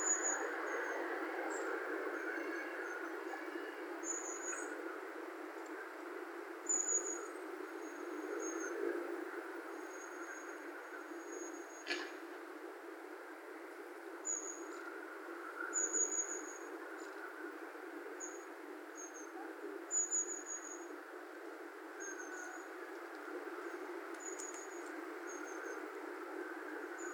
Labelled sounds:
Long-tailed Tit (Aegithalos caudatus)